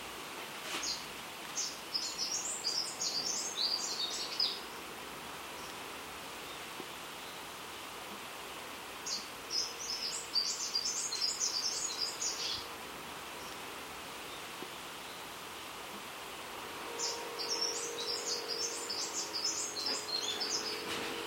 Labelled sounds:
Greater Double-collared Sunbird (Cinnyris afer)
- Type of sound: song
- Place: Grahamstown, Western District, Eastern Cape, South Africa
- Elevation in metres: 480
- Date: 2016-03-22 10:00
- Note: Bird seen calling from a tree above a bush with trumpet flowers